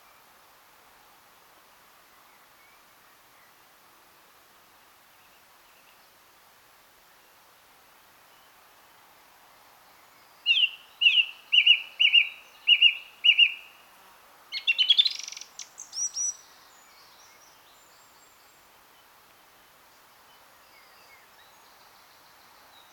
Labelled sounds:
Song Thrush (Turdus philomelos)
- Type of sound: song